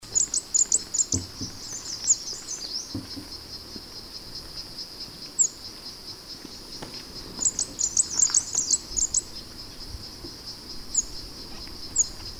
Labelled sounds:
Fire-breasted Flowerpecker (Dicaeum ignipectus)
- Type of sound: call
- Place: Mukteshwar, Nainital, Uttarakhand, India
- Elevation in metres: 2200
- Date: 2013-05-05 04:00